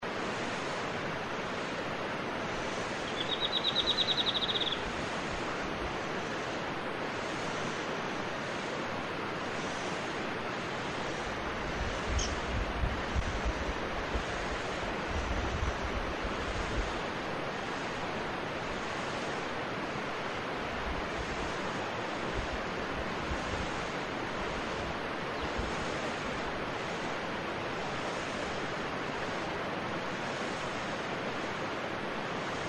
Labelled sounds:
Yellow-breasted Antwren (Herpsilochmus axillaris)
- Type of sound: song
- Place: Manu Road nr San Pedro, Peru
- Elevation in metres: 1300
- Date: 2006-05-19 09:00